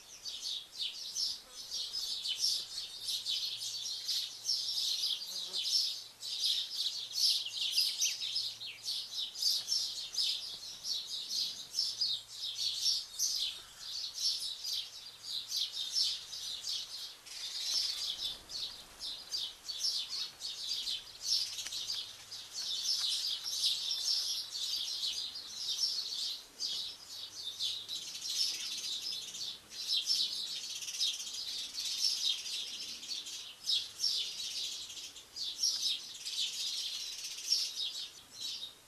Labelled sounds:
House Sparrow (Passer domesticus)